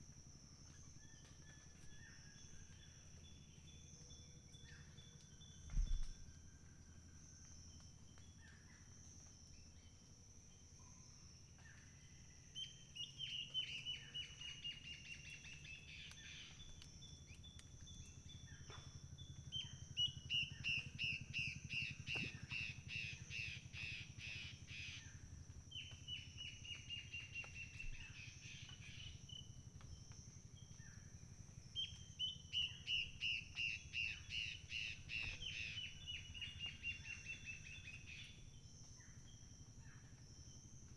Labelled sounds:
Yellow-browed Antbird (Hypocnemis hypoxantha)
- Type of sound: chur calls and song (duets)